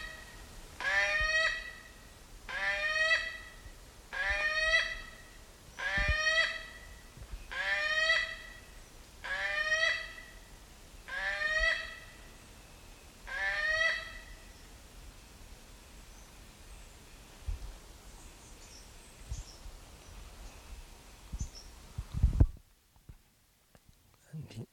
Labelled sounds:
Black-billed Mountain Toucan (Andigena nigrirostris)
- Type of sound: call